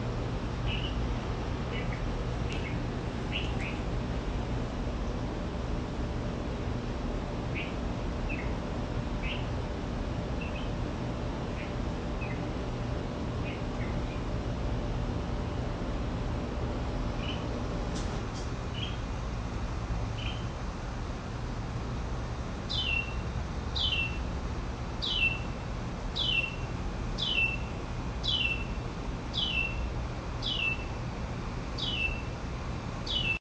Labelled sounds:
Red-vented Bulbul (Pycnonotus cafer)
- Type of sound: song